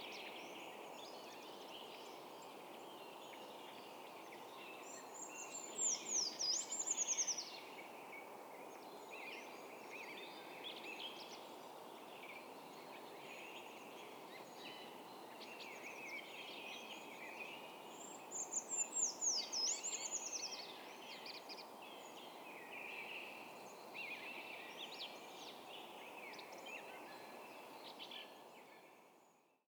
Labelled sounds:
Eurasian Treecreeper (Certhia familiaris)
- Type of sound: song